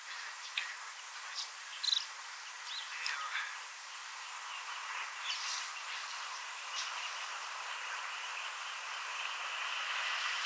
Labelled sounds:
Snow Bunting (Plectrophenax nivalis)
- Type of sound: flight call
- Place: Ouessant, Finistère, Bretagne, France
- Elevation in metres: 30
- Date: 2017-11-01 08:00